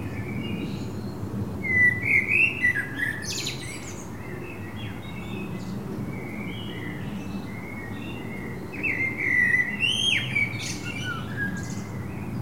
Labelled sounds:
Common Blackbird (Turdus merula)
- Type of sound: song